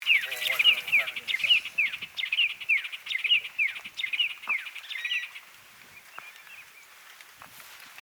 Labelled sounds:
White-rumped Tanager (Cypsnagra hirundinacea)
- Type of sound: song
- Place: Chapada dos Guimarães, Mato Grosso, Brazil
- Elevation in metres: 700
- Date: 2019-09-01 06:30